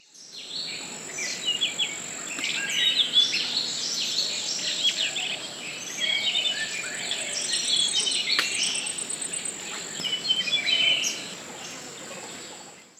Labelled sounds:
Blue-throated Blue Flycatcher (Cyornis rubeculoides)
- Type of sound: song
- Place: Bardia National Park, Bheri, Mid-Western Region, Nepal
- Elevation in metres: 160
- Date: 2012-04-12 09:30